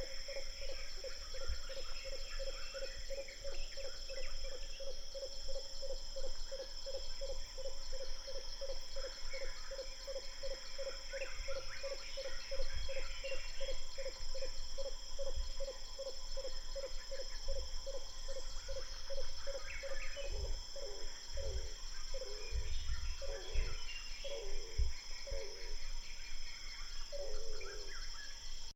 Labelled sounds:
Great Blue Turaco (Corythaeola cristata)